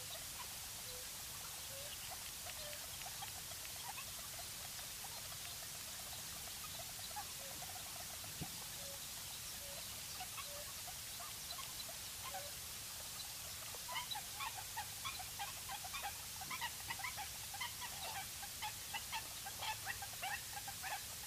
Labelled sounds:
Black-winged Stilt (Himantopus himantopus)
- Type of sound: call